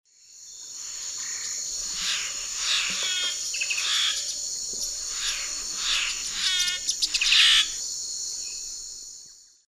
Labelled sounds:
Oriole Blackbird (Gymnomystax mexicanus)
- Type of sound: song
- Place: Sucumbíos: 'Sacha Lodge', n bank Río Napo, Ecuador
- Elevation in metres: 220